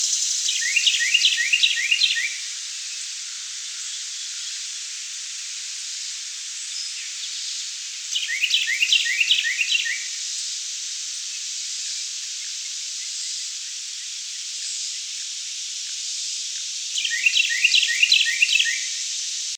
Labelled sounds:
Carolina Wren (Thryothorus ludovicianus)
- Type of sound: song
- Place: Hendrix Habitat - Fairview, Williamson County, Tennessee, United States
- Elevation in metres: 260
- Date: 2019-07-18 08:00
- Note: Recorded on iPhone XS Max with BirdGenie app